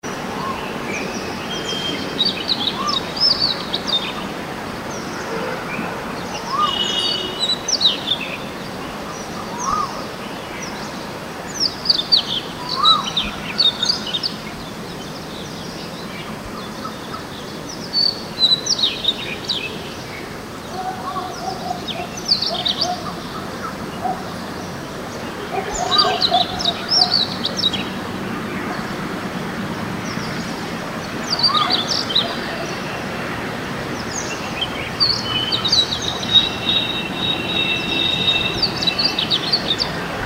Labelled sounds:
Brown Rock Chat (Oenanthe fusca)
- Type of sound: song
- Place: Shapura House, Bani Park, Jaipur, Rajastan, India
- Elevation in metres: 200
- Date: 2011-03-08
- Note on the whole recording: Calling from the roof of the building across from our hotel